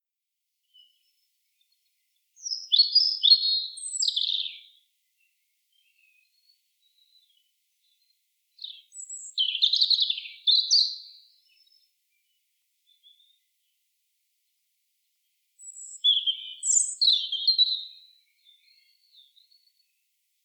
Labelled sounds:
European Robin (Erithacus rubecula)
- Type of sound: song
- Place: Essen-Werden, Ruhrgebiet, Nordrhein-Westfalen, Germany
- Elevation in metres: 50
- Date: 2017-06-18 04:04